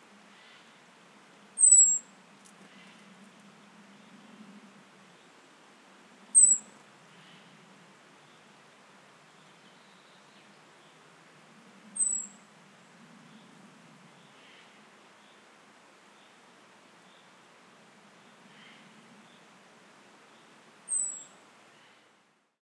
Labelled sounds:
European Robin (Erithacus rubecula)
- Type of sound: alarm call